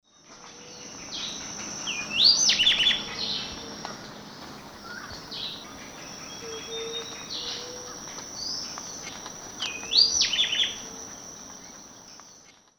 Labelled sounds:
Speckle-breasted Wren (Pheugopedius sclateri)
- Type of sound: song
- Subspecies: paucimaculatus
- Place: Manabí: Río Ayampe, Ecuador
- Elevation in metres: 50